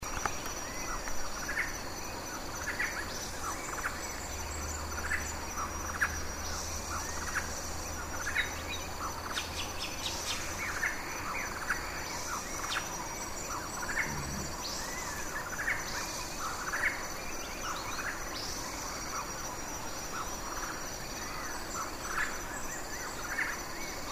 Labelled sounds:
Collared Babbler (Gampsorhynchus torquatus)
- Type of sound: call
- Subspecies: saturatior
- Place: Malaysia Fraser's Hill, Pahang, Malaysia
- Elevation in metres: 1100
- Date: 2011-09-10 07:50